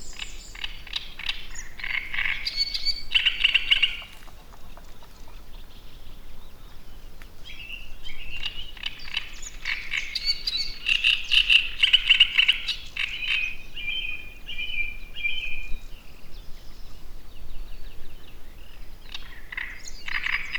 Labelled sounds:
Great Reed Warbler (Acrocephalus arundinaceus)
- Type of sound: song